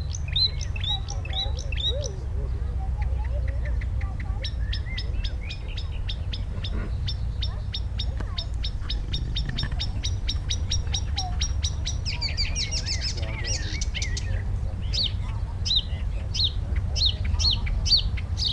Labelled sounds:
Marsh Warbler (Acrocephalus palustris)
- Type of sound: song